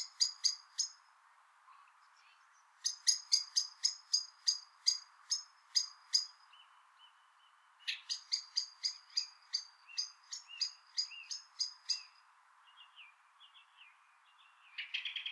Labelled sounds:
Common Blackbird (Turdus merula)
- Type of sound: alarm call